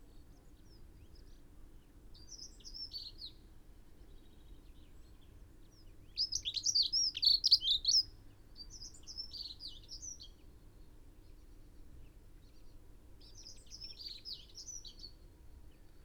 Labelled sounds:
Dunnock (Prunella modularis)
- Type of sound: song